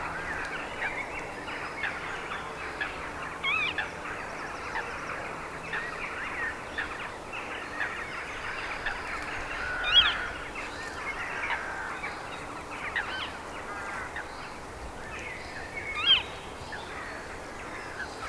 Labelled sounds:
Western Marsh Harrier (Circus aeruginosus)
- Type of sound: call
- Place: Lakenheath, Suffolk, United Kingdom
- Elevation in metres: 40
- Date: 2010-04-06 07:30